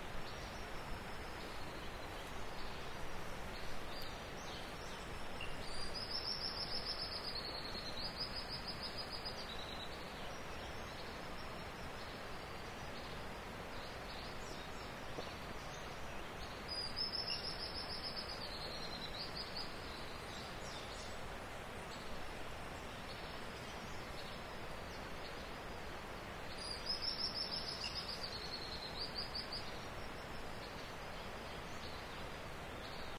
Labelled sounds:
White-browed Spinetail (Hellmayrea gularis)